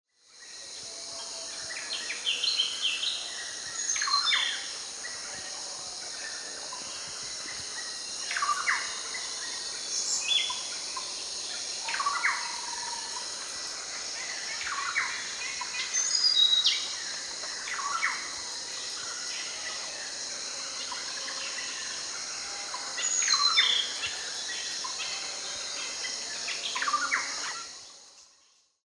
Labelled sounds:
Red-billed Scimitar Babbler (Pomatorhinus ochraceiceps)
- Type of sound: call, song
- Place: Nabang, Old Banyan Tree, Yunnan Sheng, China
- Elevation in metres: 875
- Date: 2008-05-29 07:45
- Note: ID as Red-billed Scimitar-Babbler by Paul Holt in the mystery forum